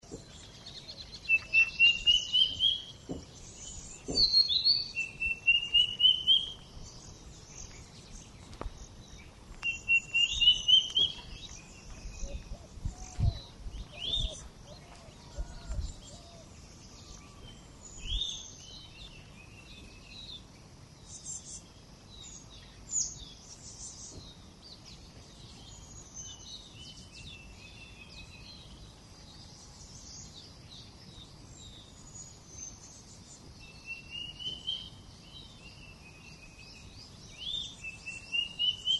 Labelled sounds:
Fork-tailed Drongo-Cuckoo (Surniculus dicruroides)
- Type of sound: call
- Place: Tashiding, West Sikkim, India
- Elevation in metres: 1400
- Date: 2016-05-07 06:14